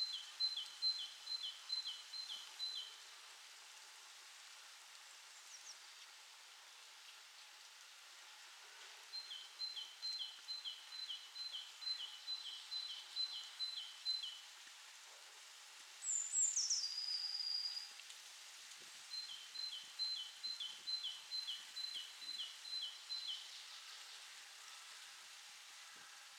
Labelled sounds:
Great Tit (Parus major)
- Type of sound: song